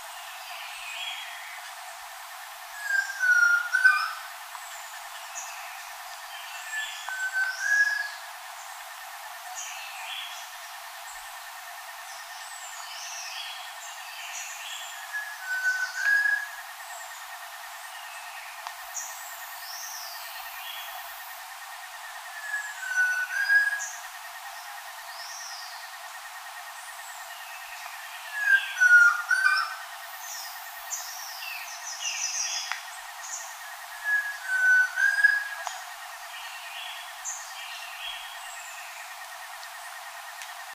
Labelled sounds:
Chestnut-crowned Antpitta (Grallaria ruficapilla)
- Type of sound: song